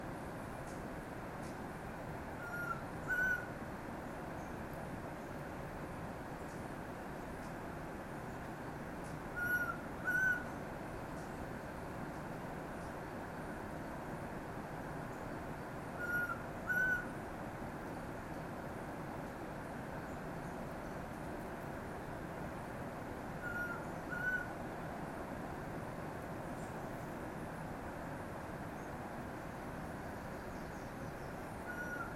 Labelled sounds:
White-throated Antpitta (Grallaria albigula)
- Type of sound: song
- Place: 4.5km above Cock-of-the-Rock Lodge, Manu Road, Peru
- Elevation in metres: 1637
- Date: 2011-08-15 10:10
- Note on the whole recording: After playback. Distance to mic. 6m. Singing from on/very near ground. Previously seen at 1m